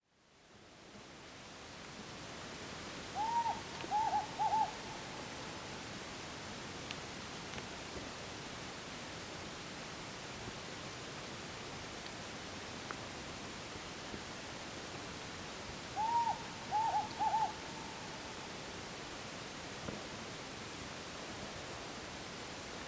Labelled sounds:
Desert Owl (Strix hadorami)
- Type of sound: song
- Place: Dhofar Governorate, Oman
- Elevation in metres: 110
- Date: 2016-11-09 20:00
- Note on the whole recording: After using some playback, this male answered quickly, seen two times resting for a short time on the rock's edges